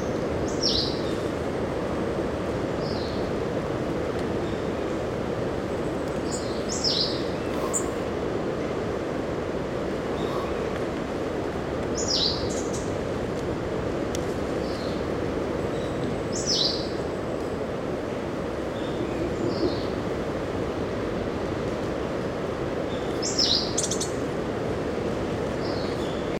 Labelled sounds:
Lesser Greenlet (Pachysylvia decurtata)
- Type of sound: call